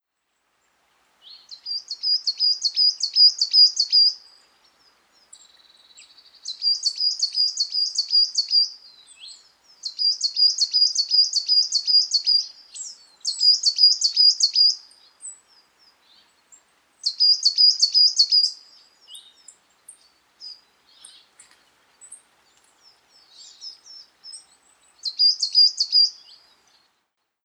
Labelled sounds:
Coal Tit (Periparus ater)
- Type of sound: song
- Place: Sönnerstgrundet, Umeå, Västerbottens län, Sweden
- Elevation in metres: 0
- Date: 2021-08-29 18:00